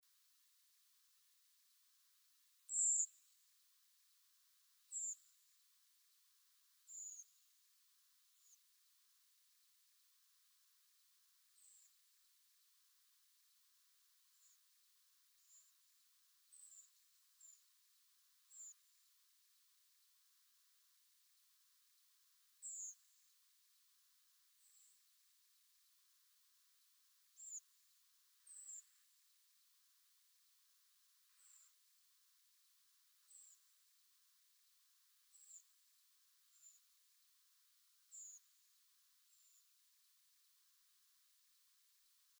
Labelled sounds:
Redwing (Turdus iliacus)
- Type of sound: call, flight call
- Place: Groesbeek, Groesbeek, Gelderland, Netherlands
- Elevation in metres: 20
- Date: 2013-10-05 09:00